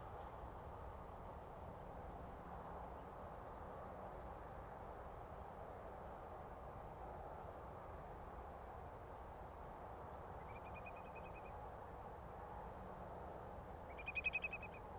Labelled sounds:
Eurasian Whimbrel (Numenius phaeopus)
- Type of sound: flight call